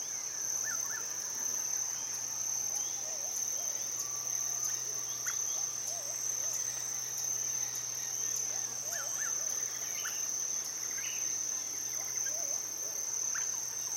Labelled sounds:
Black-throated Mango (Anthracothorax nigricollis)
- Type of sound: call
- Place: Senador Guiomard, Rio Branco, State of Acre, Ramal do Japones, Margem direita do rio Acre, Brazil
- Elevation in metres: 200
- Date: 2015-09-07 05:30